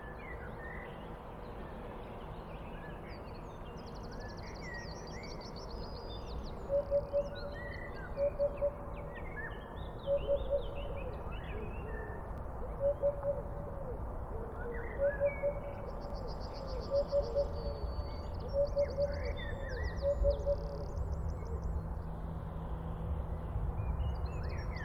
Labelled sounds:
Eurasian Hoopoe (Upupa epops)
- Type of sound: song